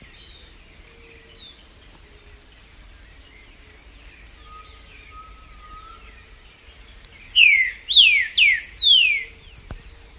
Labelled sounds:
Green-winged Saltator (Saltator similis)
- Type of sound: song